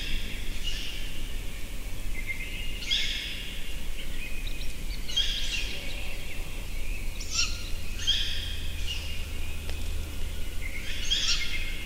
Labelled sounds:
Ural Owl (Strix uralensis)
- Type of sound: begging call